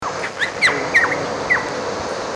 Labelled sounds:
Rufous-backed Wren (Campylorhynchus capistratus)
- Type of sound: call
- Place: Carara NP Loop trail, Costa Rica
- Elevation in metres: 90
- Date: 2019-07-27 11:00